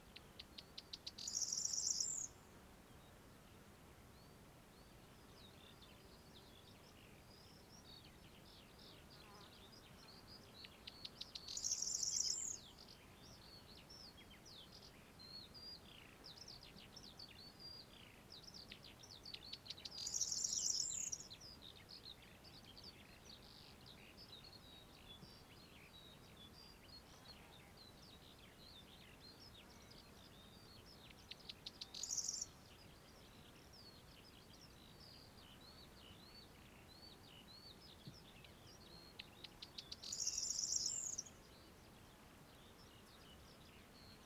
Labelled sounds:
Corn Bunting (Emberiza calandra)
- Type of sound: song